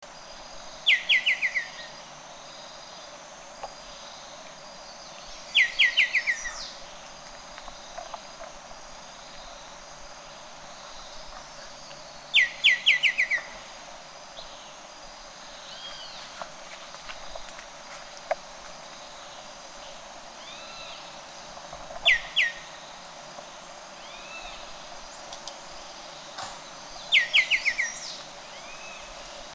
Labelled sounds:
White-winged Becard (Pachyramphus polychopterus)
- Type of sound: song
- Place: Monte Alegre, Telêmaco Borba, Paraná, Brazil
- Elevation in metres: 850
- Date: 2015-10-08 07:00
- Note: FCF01507 - Fonoteca Casa da Floresta